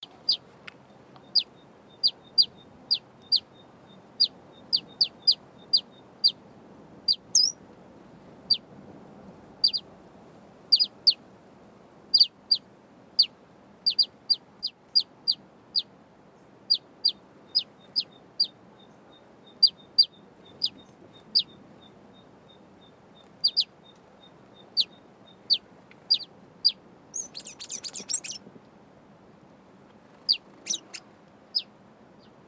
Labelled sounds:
Malachite Sunbird (Nectarinia famosa)
- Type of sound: song
- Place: Grahamstown, Western District, Eastern Cape, South Africa
- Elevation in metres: 700
- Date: 2019-09-28 08:30